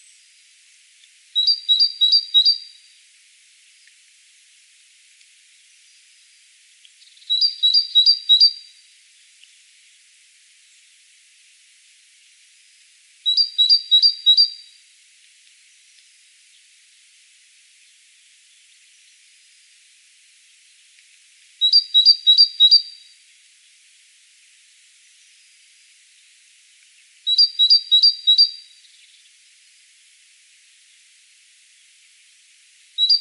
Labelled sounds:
Great Tit (Parus major)
- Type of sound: song